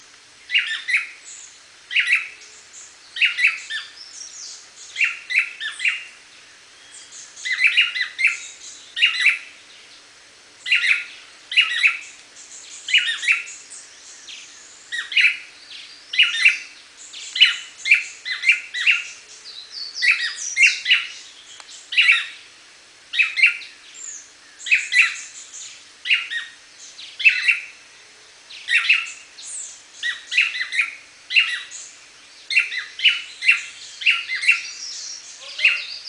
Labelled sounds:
Blue Manakin (Chiroxiphia caudata)
- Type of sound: song
- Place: Salete, Santa Catarina, Brazil
- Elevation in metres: 550
- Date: 2012-01-29 08:54